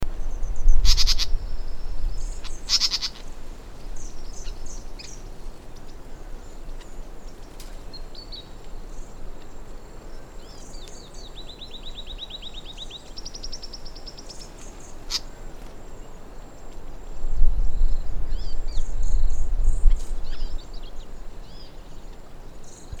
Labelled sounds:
Malagasy Paradise Flycatcher (Terpsiphone mutata)
- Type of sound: call
- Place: Cap D'Ambre, Madagascar
- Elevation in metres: 20
- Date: 2021-08-11 06:55